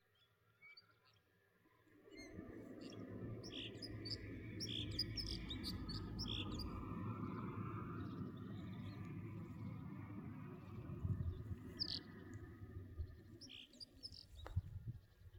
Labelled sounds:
White-rumped Snowfinch (Onychostruthus taczanowskii)
- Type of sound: song
- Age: adult
- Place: Yu Shu Zang Zu Zi Zhi Zhou, Qing Hai Sheng, China
- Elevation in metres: 4300
- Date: 2023-06-23 11:45